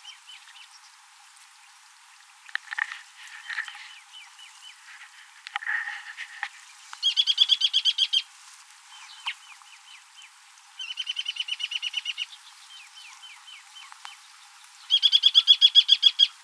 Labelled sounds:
Reed Parrotbill (Calamornis heudei)
- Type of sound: song